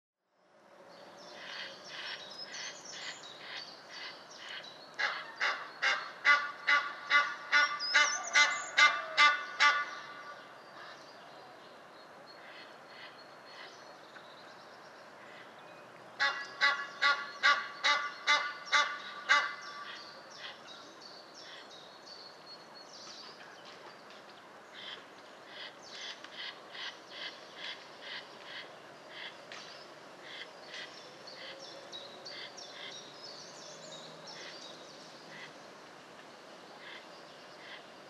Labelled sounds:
Egyptian Goose (Alopochen aegyptiaca)
- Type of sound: call
- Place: De Biesbosch, Noord-Brabant, Netherlands
- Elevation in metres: 0
- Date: 2017-03-25 11:00